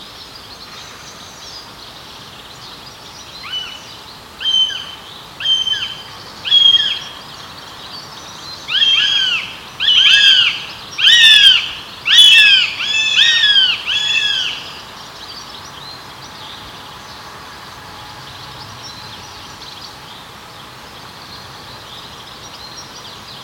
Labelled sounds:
Northern Goshawk (Accipiter gentilis)
- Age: juvenile
- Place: Berlin, Germany
- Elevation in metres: 40
- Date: 2018-07-18 18:57
- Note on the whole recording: 3 juvenile goshawks kept flying from one tree to another. After 35 minutes, they settled on a spruce with a nest from a previous year. No adults were seen. Juveniles seem less shy than adults, sometimes perching a few metres from were I was sitting. Urban setting. Recorded with a directional microphone from 20 metres distance. No filters used. Location obscured to protect the birds